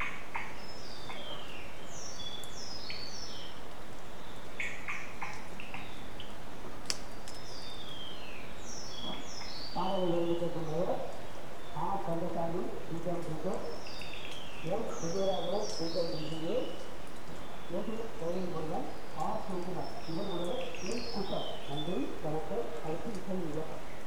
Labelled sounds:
White-bellied Blue Robin (Sholicola albiventris)
- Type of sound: song